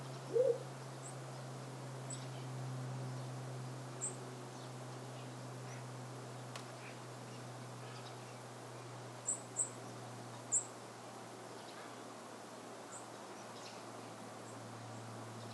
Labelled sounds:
Goldcrest (Regulus regulus)
- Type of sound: call
- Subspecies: regulus
- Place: Knott End-on-Sea, Fylde, Lancashire, England, United Kingdom
- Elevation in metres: 0
- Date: 2017-04-22 07:39